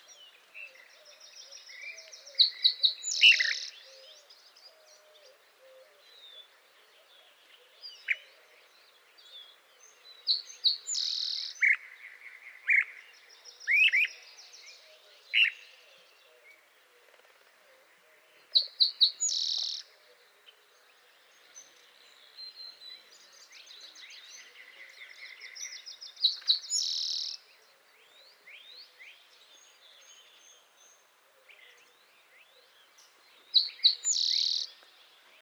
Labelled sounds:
Spotted Towhee (Pipilo maculatus)
- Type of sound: song